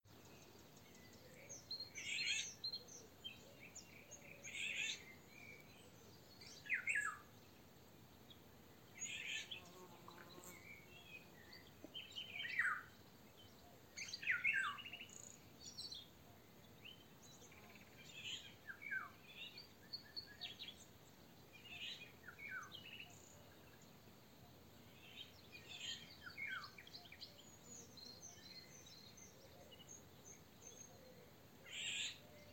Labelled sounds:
Eurasian Golden Oriole (Oriolus oriolus)
- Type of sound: call, song
- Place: Cuenca Alta del Manzanares (near Soto del Real), Madrid, Comunidad de Madrid, Spain
- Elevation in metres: 900
- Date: 2020-05-02 11:15